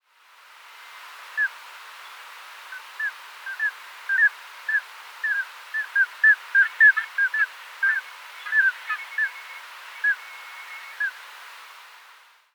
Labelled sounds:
Common Scoter (Melanitta nigra)
- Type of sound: nocturnal flight call
- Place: Nävekvarn, Nyköping Municipality, Södermanlands län, Sweden
- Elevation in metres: 40
- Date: 2023-04-28 02:40